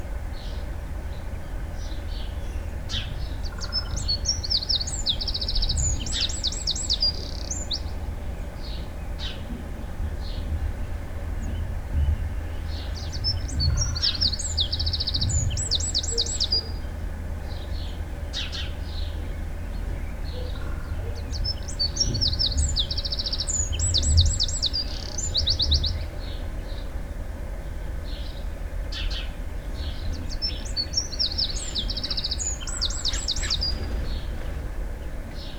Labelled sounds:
Eurasian Wren (Troglodytes troglodytes)
- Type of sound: song
- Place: Lasseubetat, Pyrénées-Atlantiques, Nouvelle-Aquitaine, France
- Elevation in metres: 300
- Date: 2021-02-25 09:30